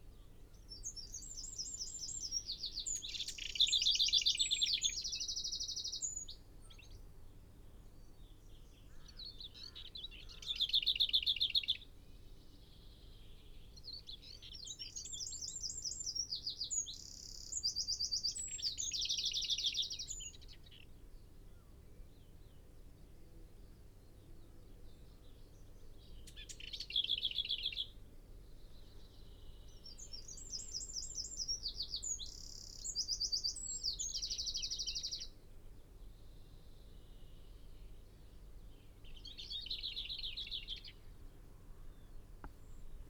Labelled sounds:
Lesser Whitethroat (Curruca curruca)